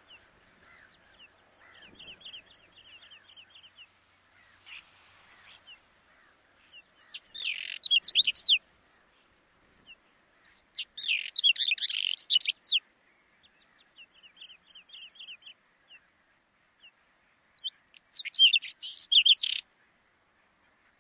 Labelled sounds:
Whinchat (Saxicola rubetra)